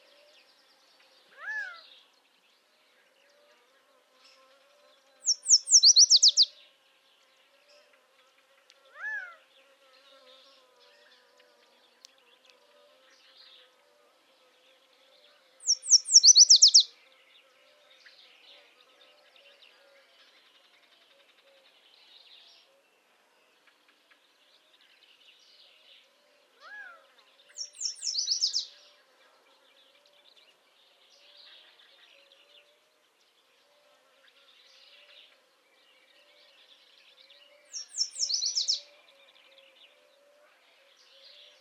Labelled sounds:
American Yellow Warbler (Setophaga aestiva)
- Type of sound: song